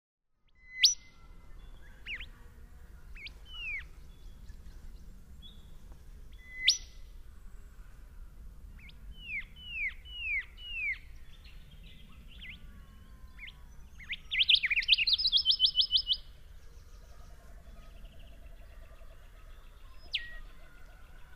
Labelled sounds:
Rufous Whistler (Pachycephala rufiventris)
- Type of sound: song
- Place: Dunach Nature Conservation Reserve, Victoria, Australia
- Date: 2023-10-14 07:00